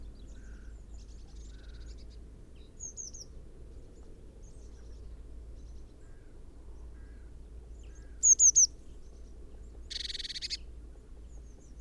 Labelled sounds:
Eurasian Blue Tit (Cyanistes caeruleus)
- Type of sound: call
- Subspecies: obscurus
- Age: adult
- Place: Ryedale District, (near West Lutton), North Yorkshire, England, United Kingdom
- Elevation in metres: 100
- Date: 2019-09-22 09:14
- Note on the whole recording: Blue tit call ... parabolic ... not filtered ... background noise